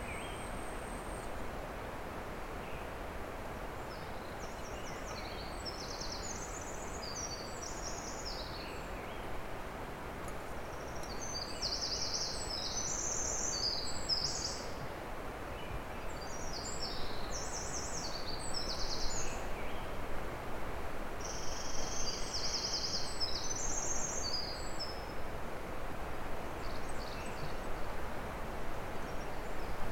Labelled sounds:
Blakiston's Fish Owl (Bubo blakistoni)
- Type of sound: call